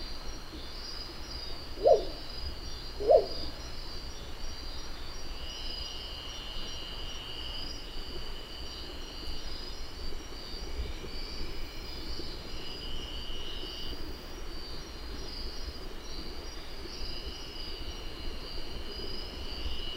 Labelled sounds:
Mottled Owl (Strix virgata)
- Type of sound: call